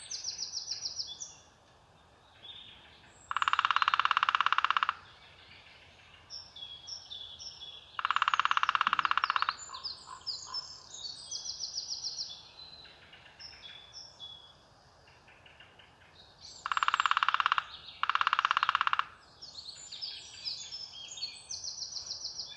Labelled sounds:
Lesser Spotted Woodpecker (Dryobates minor)
- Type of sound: drumming